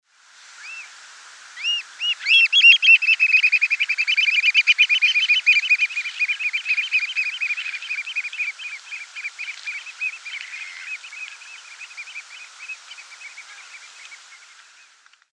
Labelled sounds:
American Oystercatcher (Haematopus palliatus)
- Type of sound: song
- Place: Albufera Mar Chiquita, Buenos Aires, Argentina
- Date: 2005-07-17